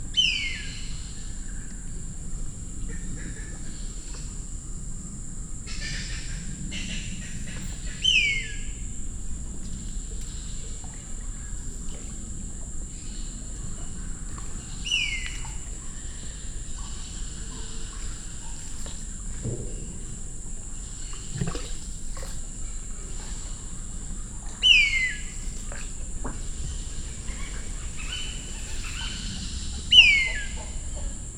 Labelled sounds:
Crane Hawk (Geranospiza caerulescens)
- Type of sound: call
- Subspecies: nigra
- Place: El Castaño, Mapastepec, Chiapas, Mexico
- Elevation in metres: 10
- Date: 2018-10-07 12:30